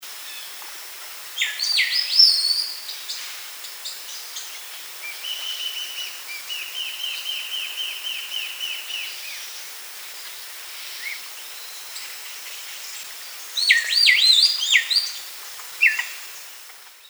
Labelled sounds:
Cinnamon-vented Piha (Lipaugus lanioides)
- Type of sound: Variant of normal song
- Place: Boa Nova, BA - wet forest, Brazil
- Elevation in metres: 825
- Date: 1999-05-11 08:00